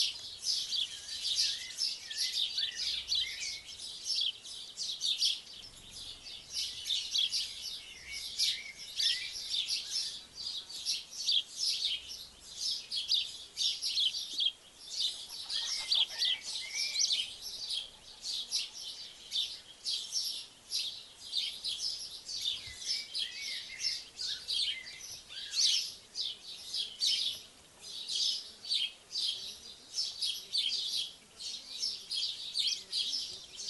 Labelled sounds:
House Sparrow (Passer domesticus)